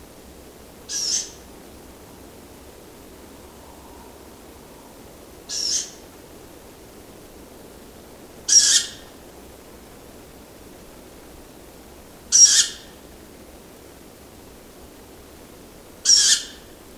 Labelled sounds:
Tawny Owl (Strix aluco)
- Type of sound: begging call